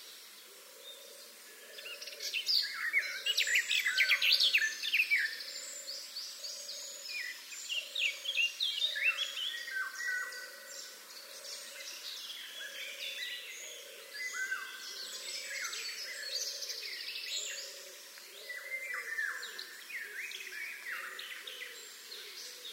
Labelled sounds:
Garden Warbler (Sylvia borin)
- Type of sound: song